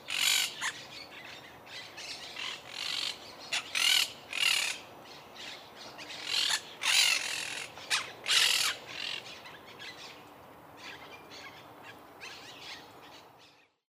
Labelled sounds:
Monk Parakeet (Myiopsitta monachus)
- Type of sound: call